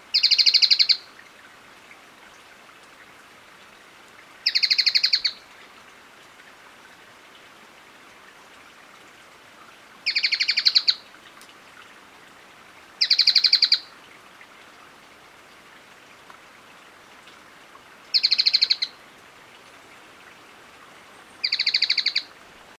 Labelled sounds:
Silvery-fronted Tapaculo (Scytalopus argentifrons)
- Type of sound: song